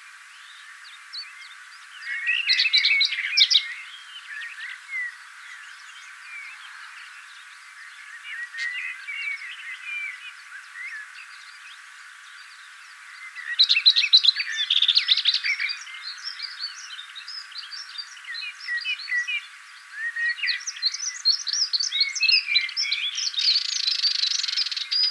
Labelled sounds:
Barred Warbler (Curruca nisoria)